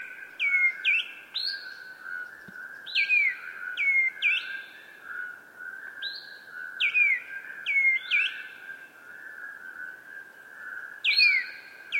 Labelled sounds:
African Emerald Cuckoo (Chrysococcyx cupreus)
- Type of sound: song
- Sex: male
- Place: Greater Plettenberg Bay, South Cape DC, Western Cape, South Africa
- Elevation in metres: 70
- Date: 2017-10-09 12:00
- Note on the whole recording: No modification to recording. Bird hidden in upper forest canopy. Overcast, 16 ℃